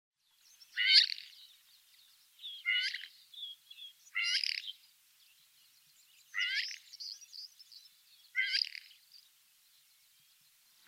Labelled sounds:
Capped Wheatear (Oenanthe pileata)
- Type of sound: song
- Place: Engikaret Lark plains, Arusha, Tanzania
- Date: 2019-10-30 07:30
- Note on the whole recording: Call and song